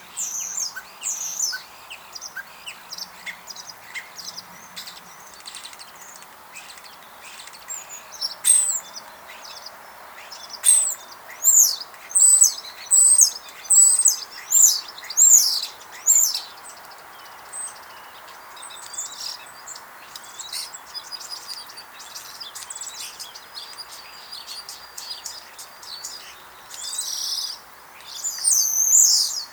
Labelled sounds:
Common Starling (Sturnus vulgaris)